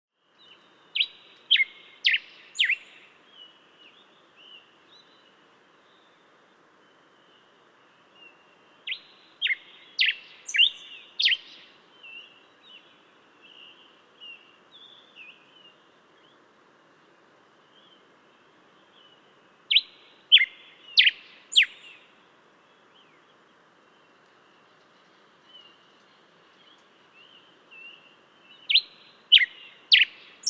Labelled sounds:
Diuca Finch (Diuca diuca)
- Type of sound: song
- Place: Santo Domingo, Chile
- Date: 2018-12-07 05:30